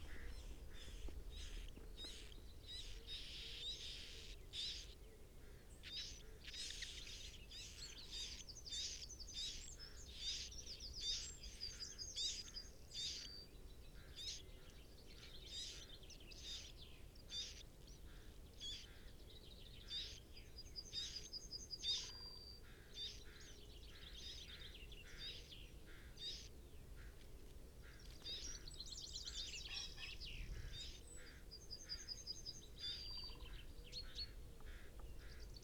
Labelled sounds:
Willow Warbler (Phylloscopus trochilus)
- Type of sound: call
- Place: Ryedale District (near West Lutton), North Yorkshire, England, United Kingdom
- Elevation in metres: 90
- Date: 2015-06-17 06:19